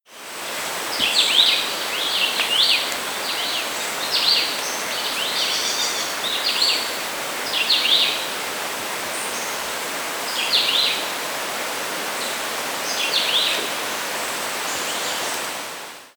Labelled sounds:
Buff-cheeked Greenlet (Pachysylvia muscicapina)
- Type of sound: song
- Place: Montagne des Singes, Kourou, French Guiana
- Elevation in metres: 60
- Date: 2020-01-23 14:30